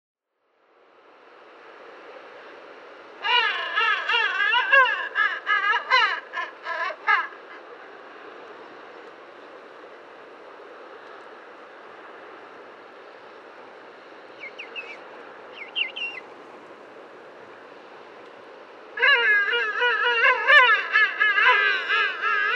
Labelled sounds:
King Penguin (Aptenodytes patagonicus)
- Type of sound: call
- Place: Bahía Inutil, XII Región, Chile
- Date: 2018-12-11 18:00
- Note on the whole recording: With melodious whistles of juveniles